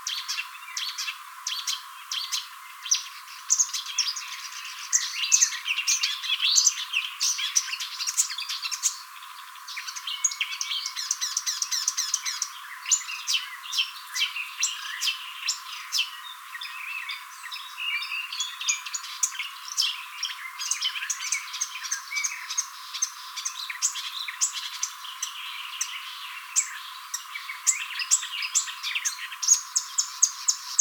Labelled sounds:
Marsh Warbler (Acrocephalus palustris)